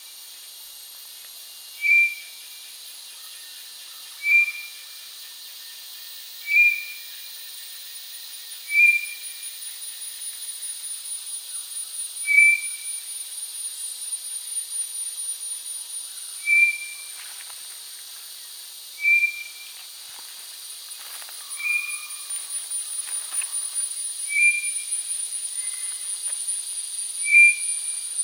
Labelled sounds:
Maroon-breasted Philentoma (Philentoma velata)
- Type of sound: call